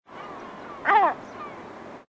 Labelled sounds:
Yellow-legged Gull (Larus michahellis)
- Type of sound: call
- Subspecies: atlantis
- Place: Montaña Clara, Lanzarote, Las Palmas, Canary Islands, Spain
- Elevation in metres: 200
- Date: 2020-01-07 07:00